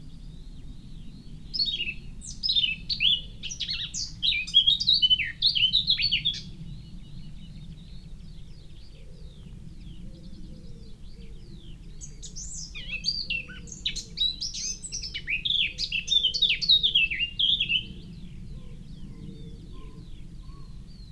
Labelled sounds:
Eurasian Blackcap (Sylvia atricapilla)
- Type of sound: song